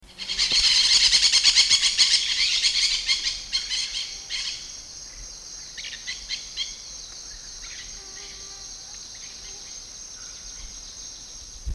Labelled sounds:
Maroon-bellied Parakeet (Pyrrhura frontalis)
- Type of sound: call
- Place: Mbaracayu Forest Nature Reserve, Paraguay
- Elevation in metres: 230
- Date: 1997-12-05